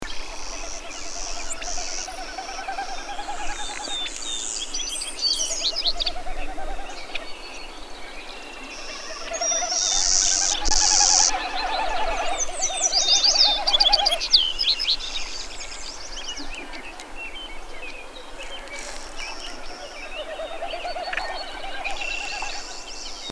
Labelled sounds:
Wilson's Snipe (Gallinago delicata)
- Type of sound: km south of Fishing Lake, SK winnowing
- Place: Canada
- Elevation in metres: 3
- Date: 2013-05-19 08:32